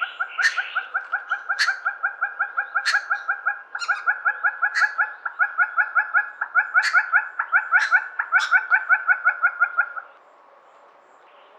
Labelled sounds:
Western Red-billed Hornbill (Tockus kempi)
- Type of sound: song